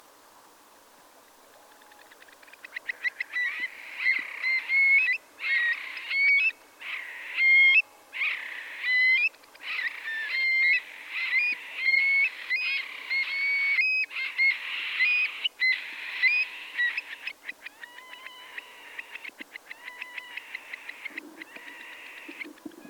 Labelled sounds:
Eurasian Stone-curlew (Burhinus oedicnemus)
- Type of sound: song
- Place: Ancenis, Loire-Atlantique, Pays de la Loire, France
- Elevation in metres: 10
- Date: 2018-09-01 06:30
- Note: Tascam DR05 - Wildtronics parabole. Audacity Normalization -3dB